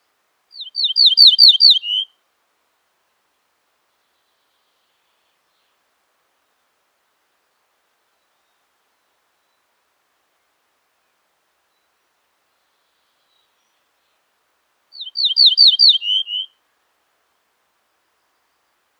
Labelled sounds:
Ortolan Bunting (Emberiza hortulana)
- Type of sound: song